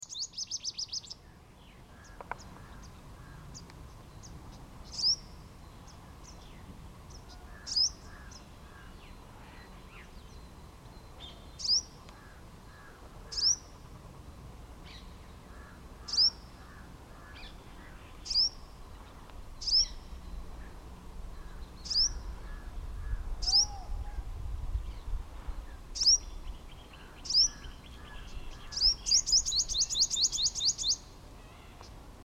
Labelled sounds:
Purple Sunbird (Cinnyris asiaticus)
- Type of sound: call
- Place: Hampi, India
- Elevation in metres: 450
- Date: 2012-01-27 08:00